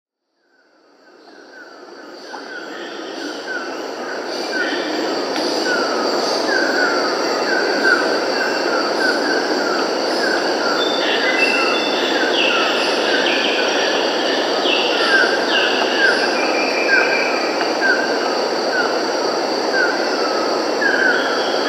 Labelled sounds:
Ruddy Kingfisher (Halcyon coromanda)
- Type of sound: call
- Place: Kulisusu Utara, Kabupaten Buton Utara, Sulawesi Tenggara, Indonesia
- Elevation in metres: 40
- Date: 2016-07-14 06:00
- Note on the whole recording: Multiple individuals calling, Track taken from a large soundscape recording, Attempted to reduce background hiss